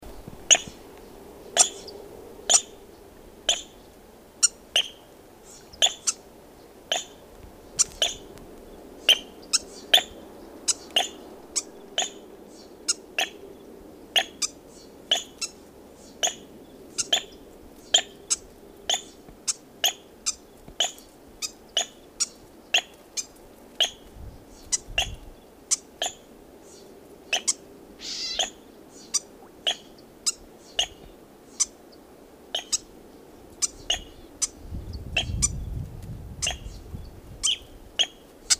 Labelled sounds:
Andean Coot (Fulica ardesiaca)
- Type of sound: alarm call
- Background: Many-colored Rush-tyrant (call), House Wren (call)
- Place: Coya Sur, Chile
- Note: ad (red frontal shield) with a chick